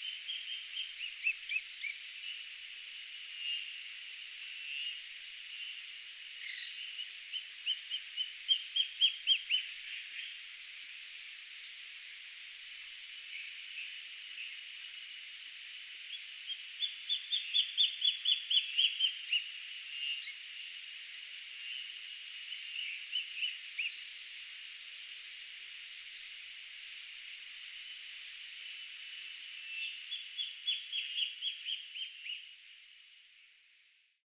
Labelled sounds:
Lesser Woodcreeper (Xiphorhynchus fuscus)
- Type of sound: song